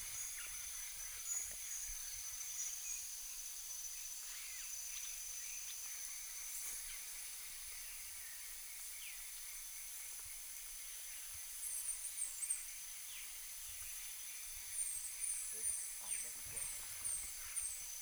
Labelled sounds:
Grauer's Broadbill (Pseudocalyptomena graueri)